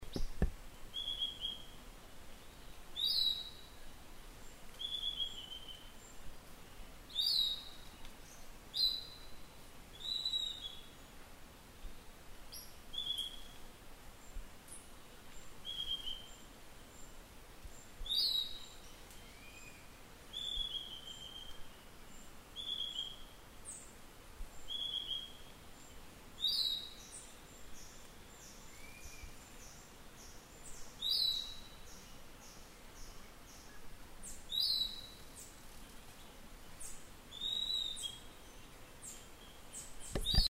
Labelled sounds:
Piratic Flycatcher (Legatus leucophaius)
- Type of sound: song
- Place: San Onofre, Sucre, Colombia
- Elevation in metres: 60
- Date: 2017-03-19 09:20